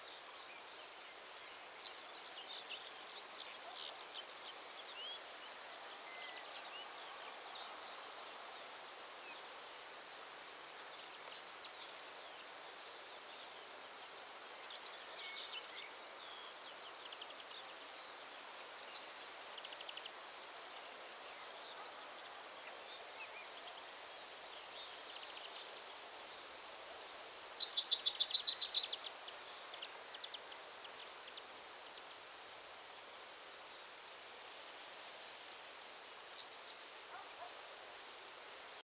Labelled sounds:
Corn Bunting (Emberiza calandra)
- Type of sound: song